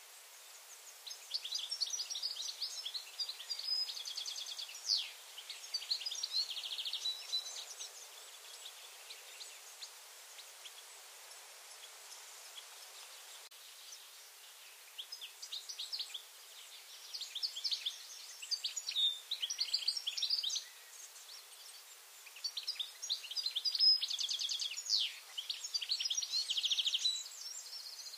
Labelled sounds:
European Goldfinch (Carduelis carduelis)